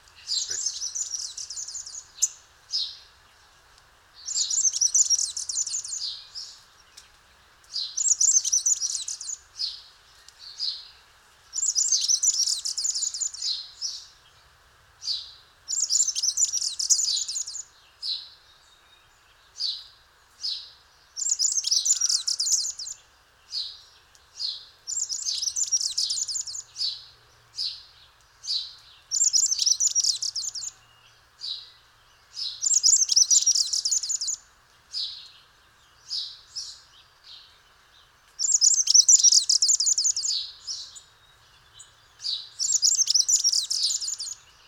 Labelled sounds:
Cinnamon-bellied Flowerpiercer (Diglossa baritula)
- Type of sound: song